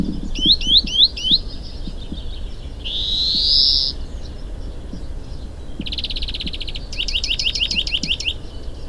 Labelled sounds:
European Greenfinch (Chloris chloris)
- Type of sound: song
- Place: Bonrepos, Hautes-Pyrénées, Occitanie, France
- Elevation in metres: 500
- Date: 2017-04-06 09:30
- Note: Tascam DR05 - Parabole Wildtronics - 65 Bonrepos, le 6 avril 2017 - 9h39 - Normalized